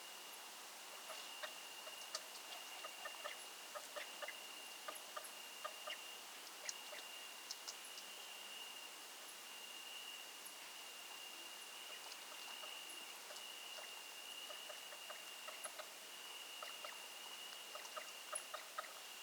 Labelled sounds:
Griffon Vulture (Gyps fulvus)
- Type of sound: call
- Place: Parque Nacional de Monfragüe (near Torrejón el Rubio), Cáceres, Extremadura, Spain
- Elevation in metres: 260
- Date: 2018-07-01 07:00